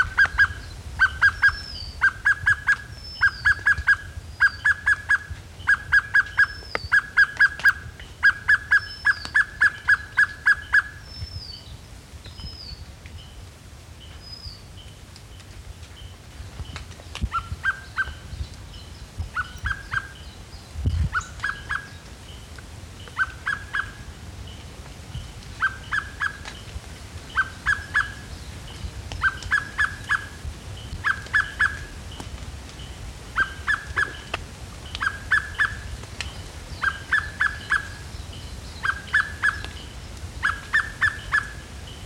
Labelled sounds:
Blackish Tapaculo (Scytalopus latrans)
- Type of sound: song